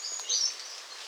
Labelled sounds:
Yellow-browed Warbler (Phylloscopus inornatus)
- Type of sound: call, short call
- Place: Audinghen, Pas-de-Calais, Hauts-de-France, France
- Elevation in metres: 60
- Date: 2020-10-03 07:30